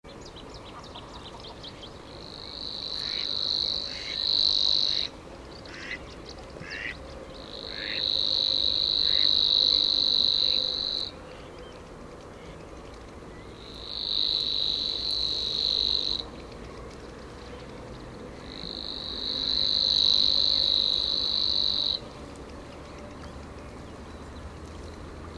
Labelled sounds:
Savi's Warbler (Locustella luscinioides)
- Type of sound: song
- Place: Iseo, Provincia di Brescia, Lombardia, Italy
- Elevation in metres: 190
- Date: 2016-04-04 12:20
- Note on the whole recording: A sequence of recordings